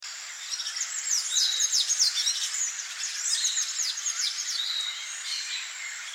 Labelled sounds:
Blue-grey Tanager (Thraupis episcopus)
- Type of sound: song
- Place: Soberanía National Park (near Gamboa), Colon, Panama
- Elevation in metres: 50
- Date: 2012-08-07 07:00